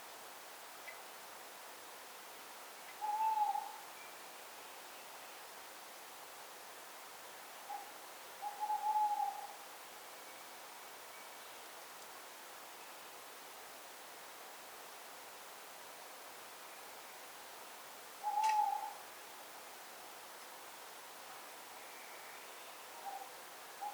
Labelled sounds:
Tawny Owl (Strix aluco)